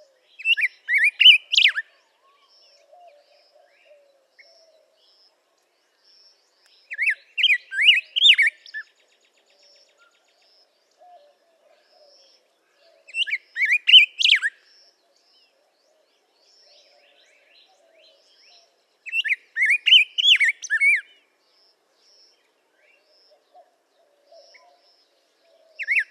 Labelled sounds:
Yellow Grosbeak (Pheucticus chrysopeplus)
- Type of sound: song